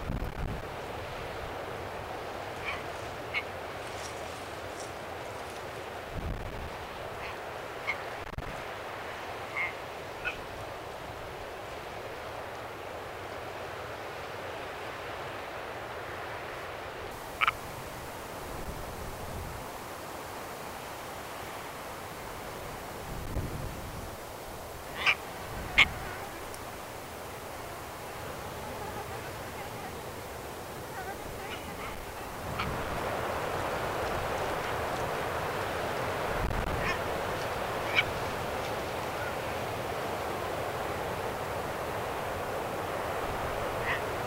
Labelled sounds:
Red-tailed Tropicbird (Phaethon rubricauda)